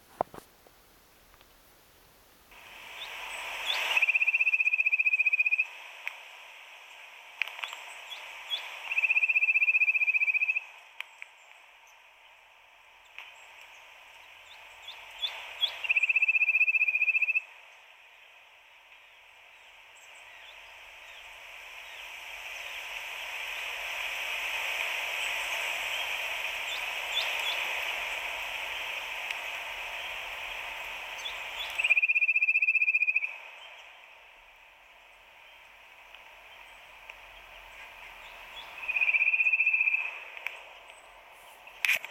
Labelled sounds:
White-throated Treecreeper (Cormobates leucophaea)
- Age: adult
- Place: Newbury, Hepburn Shire, Victoria, Australia
- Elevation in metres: 750
- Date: 2020-02-26 10:00
- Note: Messmate dominant eucalypt forest, adult bird trilling in presence of two or three non-calling young